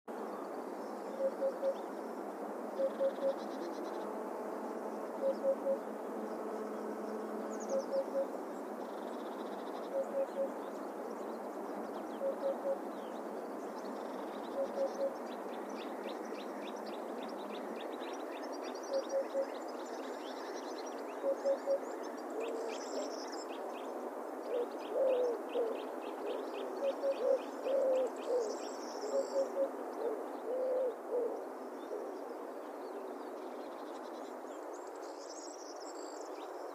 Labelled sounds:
Eurasian Hoopoe (Upupa epops)
- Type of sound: song
- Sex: male
- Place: cerca del pantano de la minilla, sevilla, andalucía, Spain
- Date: 2015-06-05
- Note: El ecosistema es un bosque mediterráneo de quercíneas y algunos acebuches con mucho matorral y salpicado de construcciones ganaderas y almacenes agrícolas. También hay cerca un pantano con algunos grandes eucaliptos y algunos valles más humbríos